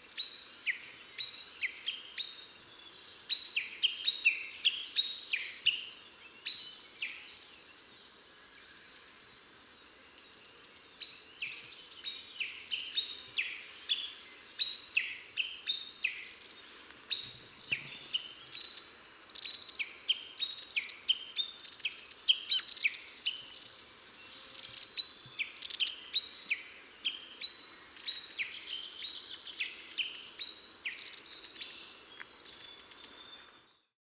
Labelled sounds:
Ashy Minivet (Pericrocotus divaricatus)
- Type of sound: call